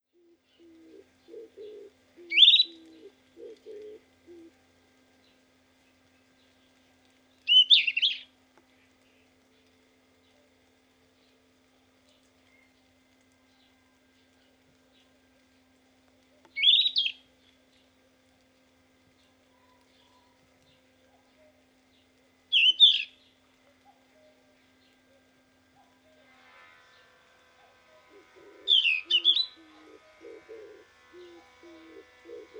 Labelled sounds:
Yellow-rumped Flycatcher (Ficedula zanthopygia)
- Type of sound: song
- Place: Muraviovka Park, Russian Federation
- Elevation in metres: 120
- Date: 2016-05-26 07:21